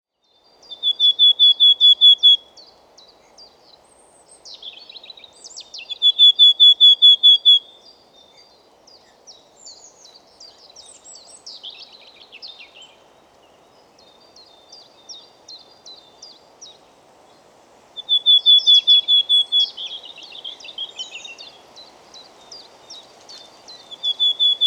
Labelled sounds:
Willow Tit (Poecile montanus)
- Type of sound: song
- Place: Niepołomice Forest, Wieliczka County, Lesser Poland Voivodeship, Poland
- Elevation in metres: 200
- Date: 2024-03-31 14:40
- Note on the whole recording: High-pass filtered. mixpre3 + pro mini parabolic (aom5024)